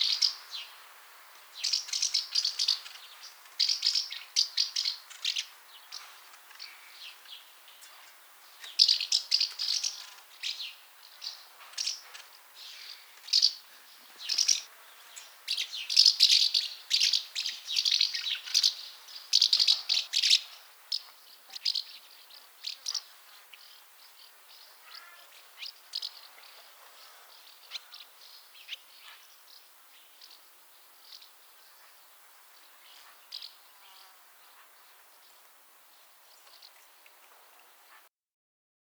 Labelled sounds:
Common House Martin (Delichon urbicum)